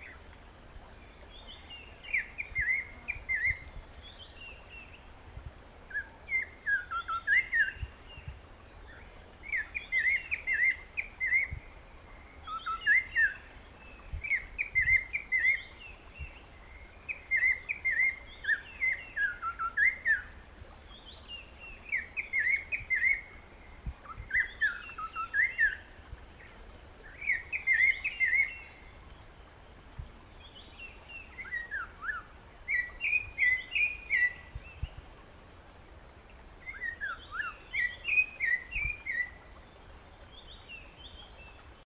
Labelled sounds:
White-browed Robin-Chat (Cossypha heuglini)
- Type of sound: song
- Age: adult
- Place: Mangueiras, Angola
- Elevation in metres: 700
- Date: 2020-02-24 17:30